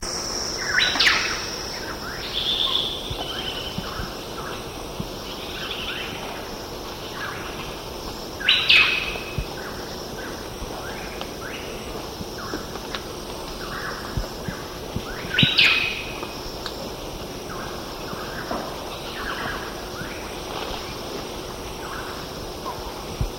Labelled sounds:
Black-sided Robin (Poecilodryas hypoleuca)
- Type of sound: song
- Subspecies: hermani
- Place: Waropen Atas, Papua, Indonesia
- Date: 2007-05-07 10:20